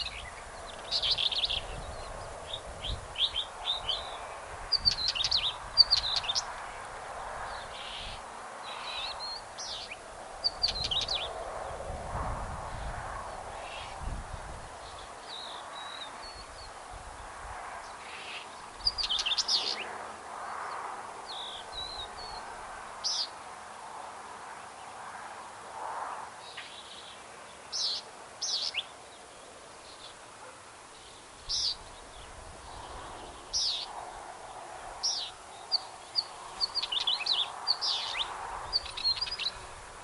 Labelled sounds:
Northern Wheatear (Oenanthe oenanthe)